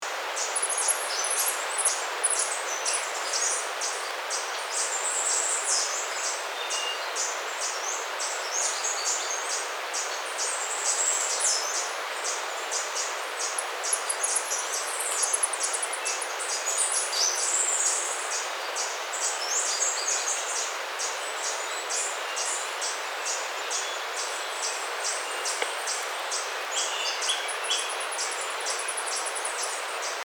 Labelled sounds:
Ruddy Treerunner (Margarornis rubiginosus)
- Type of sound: call
- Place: Sendero Los Quetzales, Chiriqui Province, Panama
- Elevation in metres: 2400
- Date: 2009-03-22 08:30
- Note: the very high pitched calls are from this species. Not sure if these are calls are song